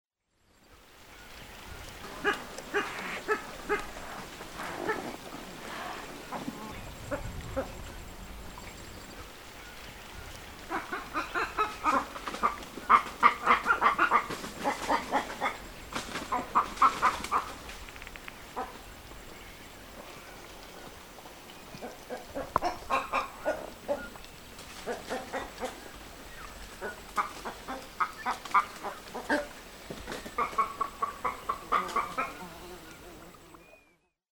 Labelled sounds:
Boat-billed Heron (Cochlearius cochlearius)
- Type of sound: call, disturbance calls by day
- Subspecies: cochlearius
- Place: Orellana: Laguna Añangu ('Napo Wildlife Center'), s-bank Río Napo, Ecuador
- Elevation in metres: 225